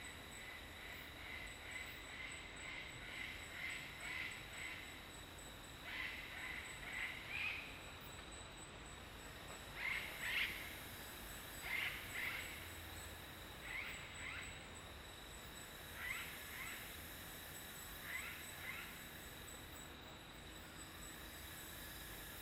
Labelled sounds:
Eclectus Parrot (Eclectus roratus)
- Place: Gilolo, Madang, Madang Province, Papua New Guinea
- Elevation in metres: 46
- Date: 2022-04-04 16:30